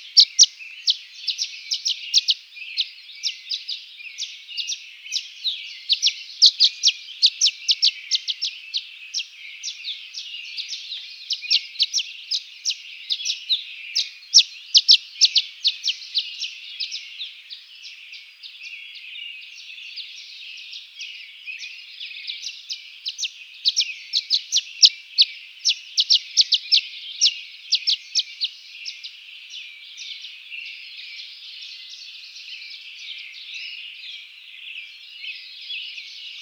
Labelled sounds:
Violet-green Swallow (Tachycineta thalassina)
- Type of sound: flight call